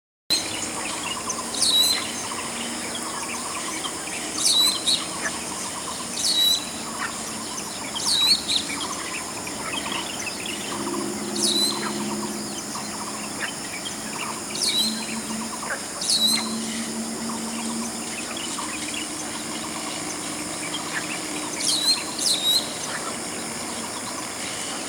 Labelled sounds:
Black Bulbul (Hypsipetes leucocephalus)
- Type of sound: call
- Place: Meinong Entrance, Taitung County, Taiwan
- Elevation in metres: 130
- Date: 2022-05-13 12:00